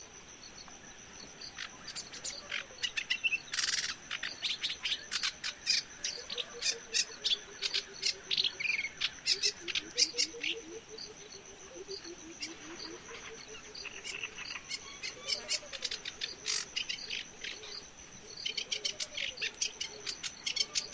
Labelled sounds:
Sedge Warbler (Acrocephalus schoenobaenus)
- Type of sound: song
- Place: Parc du W, Tillabéri Region, Niger
- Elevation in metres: 200
- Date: 2018-12-10 17:00
- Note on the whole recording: From reeds on the Niger river